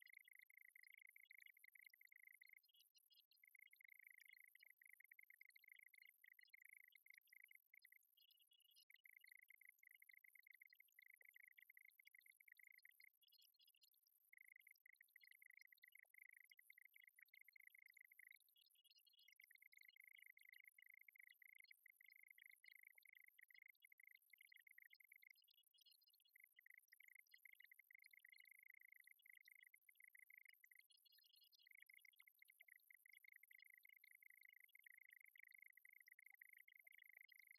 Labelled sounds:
European Nightjar (Caprimulgus europaeus)
- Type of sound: song